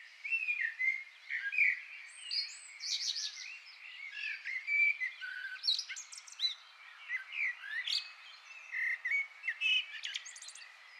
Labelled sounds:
Common Blackbird (Turdus merula)